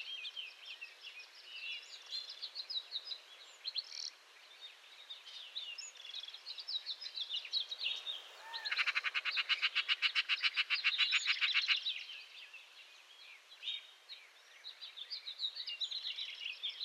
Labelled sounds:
Bullock's Oriole (Icterus bullockii)